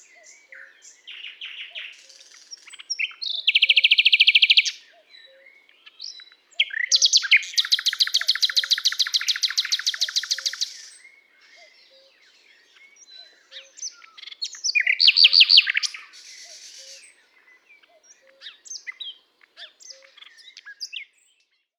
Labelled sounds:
Common Nightingale (Luscinia megarhynchos)
- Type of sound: song